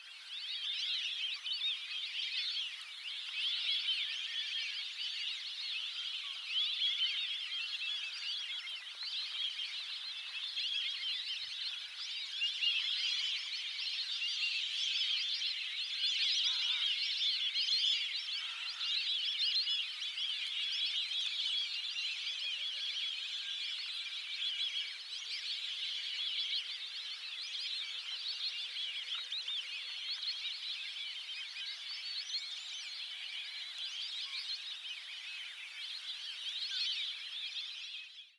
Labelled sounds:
White-faced Whistling Duck (Dendrocygna viduata)
- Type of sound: call
- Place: Djoudj NP, Saint-Louis, Senegal
- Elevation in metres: 0
- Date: 2015-12-27 08:30
- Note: Flock of several hundreds near park entrance